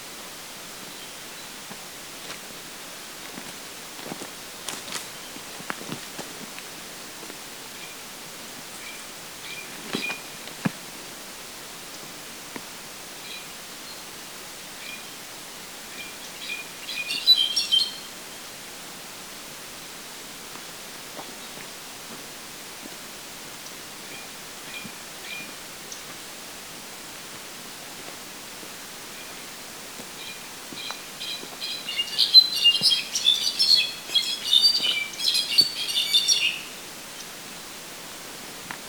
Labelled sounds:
Brown-backed Solitaire (Myadestes occidentalis)
- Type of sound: song